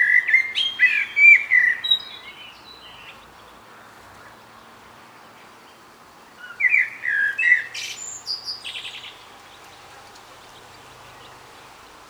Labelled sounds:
Common Blackbird (Turdus merula)
- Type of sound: song